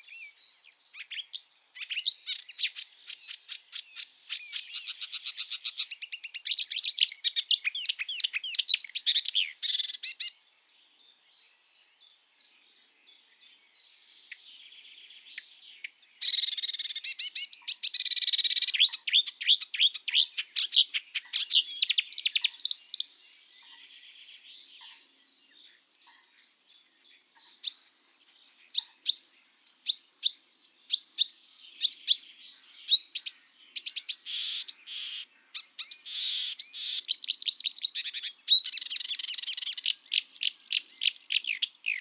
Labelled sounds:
Marsh Warbler (Acrocephalus palustris)
- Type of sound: song